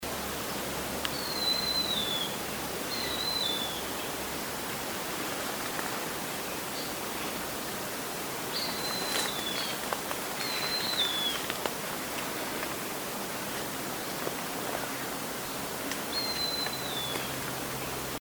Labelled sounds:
Short-tailed Hawk (Buteo brachyurus)
- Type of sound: flight call
- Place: Itamonte, Minas Gerais, Brazil
- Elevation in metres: 1800
- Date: 2015-01-25 15:01